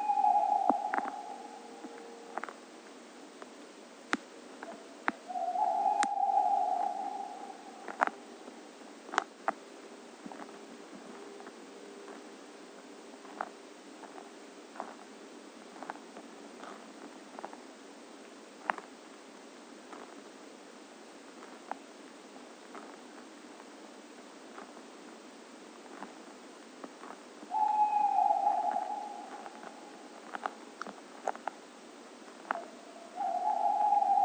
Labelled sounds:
Tawny Owl (Strix aluco)
- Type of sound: call